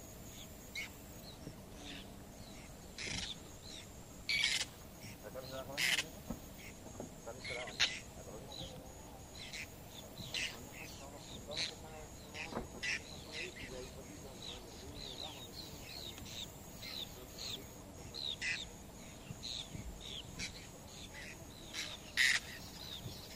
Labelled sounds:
Whiskered Tern (Chlidonias hybrida)